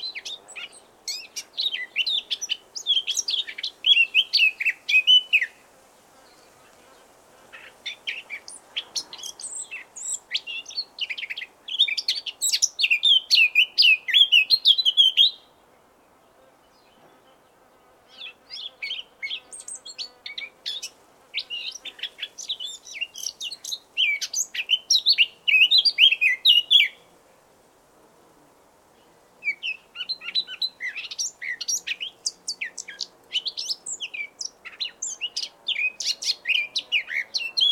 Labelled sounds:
Eurasian Blackcap (Sylvia atricapilla)
- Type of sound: song